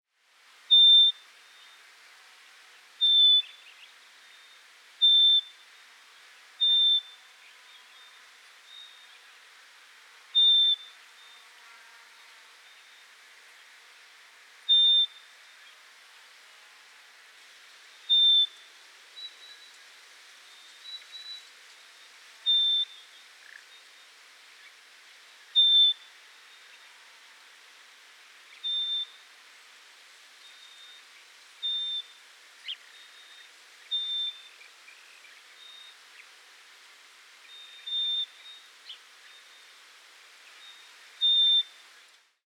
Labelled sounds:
Black Honeyeater (Sugomel niger)
- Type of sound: song
- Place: Nombinnie Nature Reserve, New South Wales, Australia
- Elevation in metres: 160
- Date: 2021-10-06 17:30